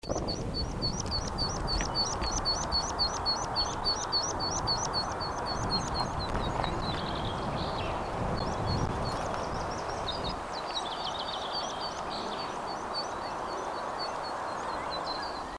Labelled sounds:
Meadow Pipit (Anthus pratensis)
- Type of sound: song
- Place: Pentland Hills, Edinburgh, Scotland, United Kingdom
- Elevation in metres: 220
- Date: 2013-05-10 10:30